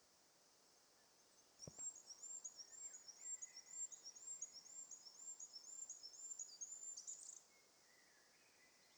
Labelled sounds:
Goldcrest (Regulus regulus)
- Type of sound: song
- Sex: male
- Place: Bellefontaine, Jura, Bourgogne-Franche-Comté, France
- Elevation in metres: 1200
- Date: 2019-04-16 08:30